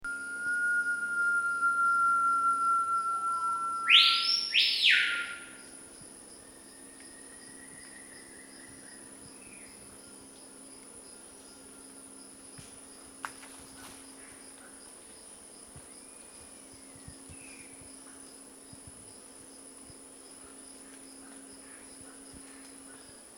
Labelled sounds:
Brazilian Tinamou (Crypturellus strigulosus)
- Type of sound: song
- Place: Cristalino Jungle Lodge, MT, Brazil
- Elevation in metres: 260
- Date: 2013-09-15 16:30
- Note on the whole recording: Calling from understory of terra firme